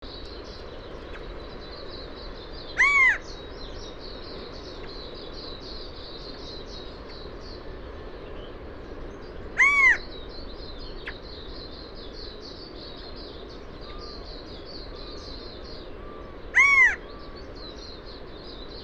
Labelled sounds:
California Quail (Callipepla californica)
- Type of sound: song
- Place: Christchurch, Christchurch City, Canterbury, New Zealand
- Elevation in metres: 0
- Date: 2013-10-20 06:30